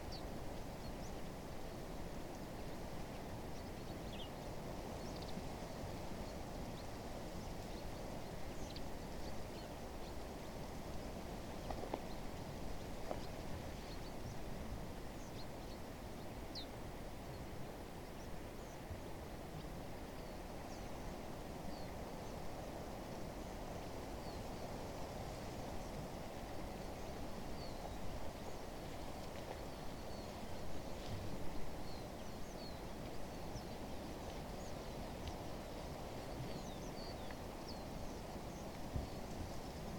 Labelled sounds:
Lapland Longspur (Calcarius lapponicus)
- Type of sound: flight call
- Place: Järnäs udde, Nordmaling Municipality, Västerbotten County, Sweden
- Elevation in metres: 10
- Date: 2023-09-03 07:16